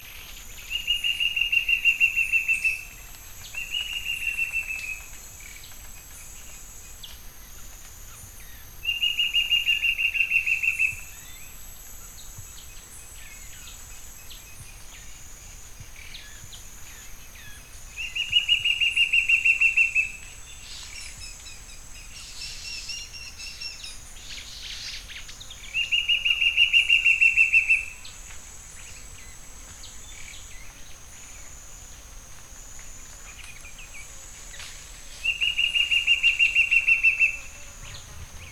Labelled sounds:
East Amazonian Fire-eye (Pyriglena leuconota)
- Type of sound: song
- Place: Carajás, Salobo area, Pará, Brazil
- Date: 2005-01-12 12:30
- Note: ID certainty 100%. (Archiv. tape 352 side B track 50 seq. A)